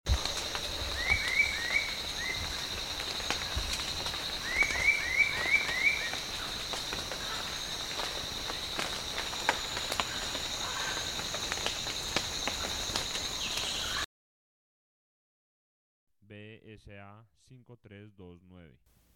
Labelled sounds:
Citron-bellied Attila (Attila citriniventris)
- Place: PNN Chiribiquete, cunaré- Amú, Colombia
- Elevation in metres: 350
- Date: 2001-01-02